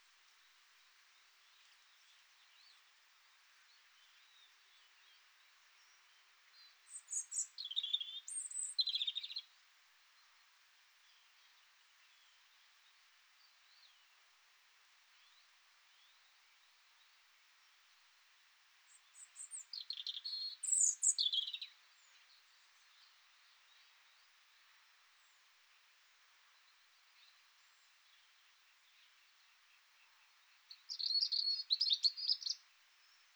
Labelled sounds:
European Robin (Erithacus rubecula)